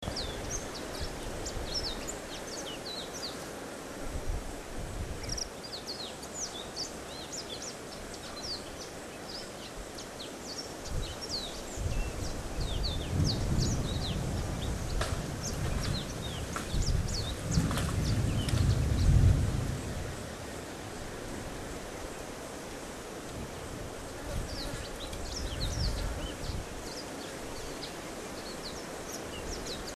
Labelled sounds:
Yellow-fronted Canary (Crithagra mozambica)
- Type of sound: song
- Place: Gwabe Lodge, Kafue River, Zambia
- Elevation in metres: 350
- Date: 2011-12-30